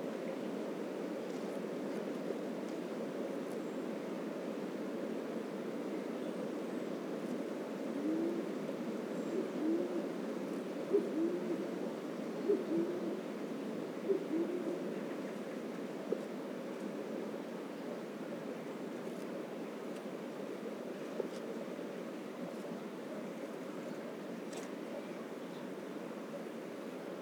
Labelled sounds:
Band-tailed Pigeon (Patagioenas fasciata)
- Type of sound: song